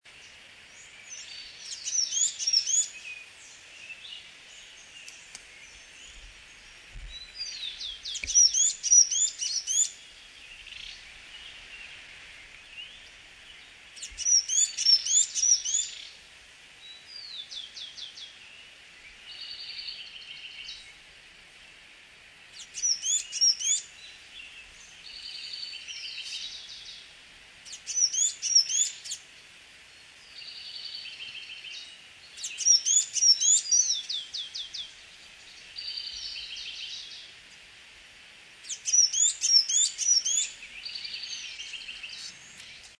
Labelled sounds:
Sayaca Tanager (Thraupis sayaca)
- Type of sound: song
- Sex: female, male
- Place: Río Los Sosa, Tafí Viejo, Tucumán, Argentina
- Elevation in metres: 1500
- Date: 1983-12-24 12:30
- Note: Songs of a perched tanager of unknown sex, humid forest along the river. In background Zonotrichia capensis, Elaenia strepera, etc